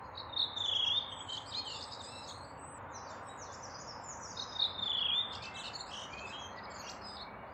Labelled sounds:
Redwing (Turdus iliacus)
- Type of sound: song
- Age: adult
- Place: Pihlajamäki, Helsinki, Uusimaa, Finland
- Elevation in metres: 20
- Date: 2019-04-19 19:30